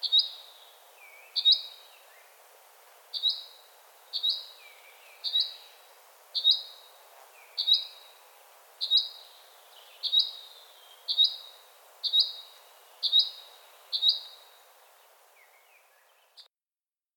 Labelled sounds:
Common Chaffinch (Fringilla coelebs)
- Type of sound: call